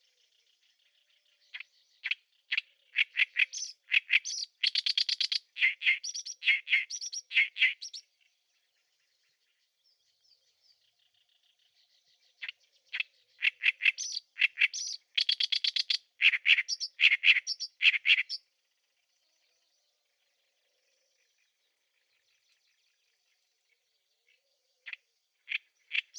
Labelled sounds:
Oriental Reed Warbler (Acrocephalus orientalis)
- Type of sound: song